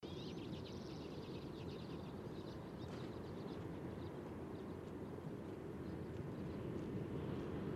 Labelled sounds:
Asian Rosy Finch (Leucosticte arctoa)
- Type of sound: call
- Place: Hamanaka-chō, Hokkaidō, Japan
- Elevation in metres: 20
- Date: 2015-01-21 14:30
- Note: calls from large flock feeding near road. not exact location